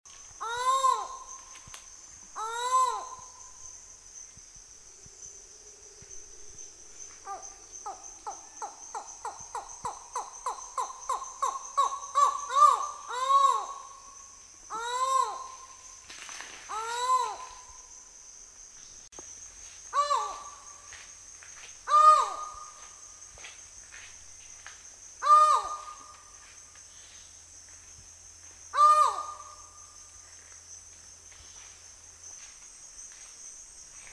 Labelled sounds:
Collared Forest Falcon (Micrastur semitorquatus)
- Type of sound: call
- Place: Pipeline Road, Colon, Panama
- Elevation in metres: 100
- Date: 2011-09-21